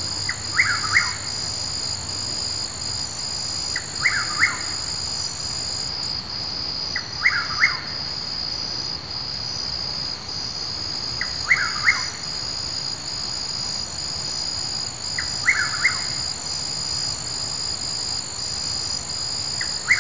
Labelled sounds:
Chuck-will's-widow (Antrostomus carolinensis)
- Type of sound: call